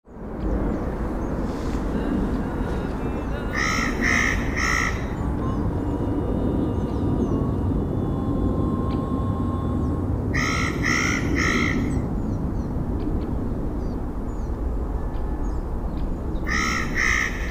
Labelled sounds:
Spotted Nutcracker (Nucifraga caryocatactes)
- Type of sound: call
- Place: Bihać, Bosnia Herzegovina
- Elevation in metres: 340
- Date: 2018-01-06 17:00
- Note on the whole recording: Lješnikara